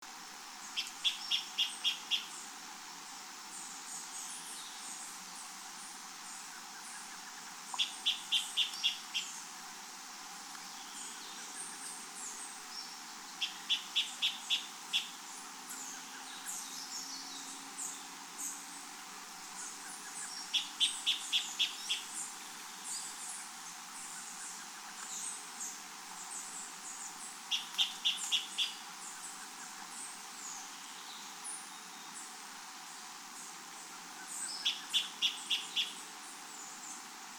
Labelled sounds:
Fuscous Flycatcher (Cnemotriccus fuscatus)
- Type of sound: call
- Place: Mucuri, Bahia, Brazil
- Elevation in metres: 40
- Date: 2017-04-20 07:00
- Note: FCF2058 - Fonoteca Casa da Floresta